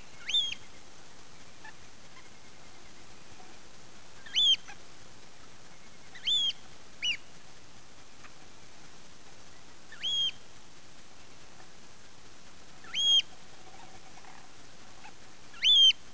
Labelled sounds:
Eurasian Oystercatcher (Haematopus ostralegus)